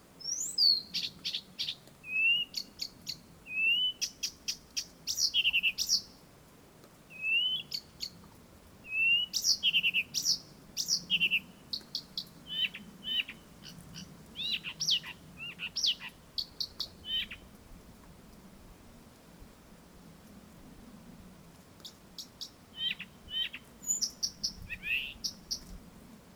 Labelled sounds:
Blyth's Reed Warbler (Acrocephalus dumetorum)
- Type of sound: song